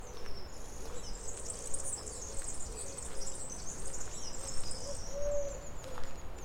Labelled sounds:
European Serin (Serinus serinus)
- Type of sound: call, song
- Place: Baix Camp (near Cambrils), Tarragona, Catalunya, Spain
- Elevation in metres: 0
- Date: 2020-06-08 09:00